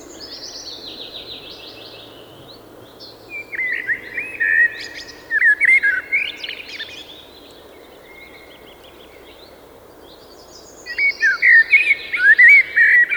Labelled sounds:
Common Blackbird (Turdus merula)
- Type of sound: song